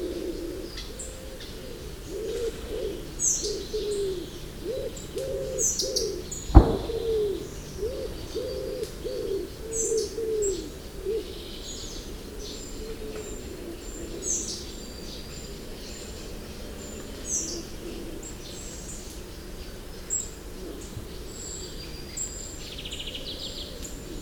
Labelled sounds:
Spotted Flycatcher (Muscicapa striata)